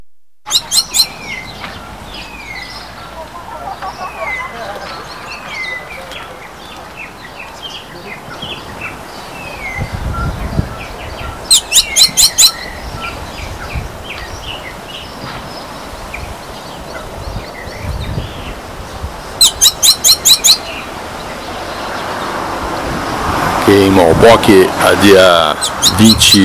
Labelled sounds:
Carib Grackle (Quiscalus lugubris)
- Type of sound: song
- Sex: male
- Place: Aruba, Netherlands Antilles, Netherlands
- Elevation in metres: 0
- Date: 2011-11-21 10:00